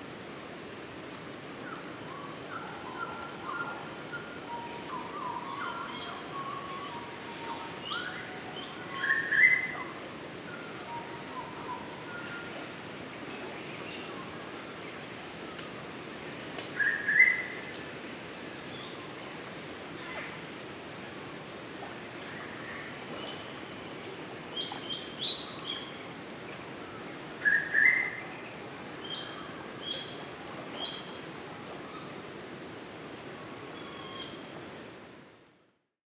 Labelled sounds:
Hooded Pitta (Pitta sordida)
- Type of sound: song